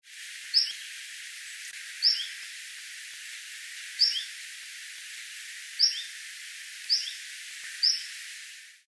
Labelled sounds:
Common Chiffchaff (Phylloscopus collybita)
- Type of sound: call
- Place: Waalsdorpervlakte, Meijendel, Wassenaar, ZH, Netherlands
- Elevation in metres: 4
- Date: 2011-08-31 09:40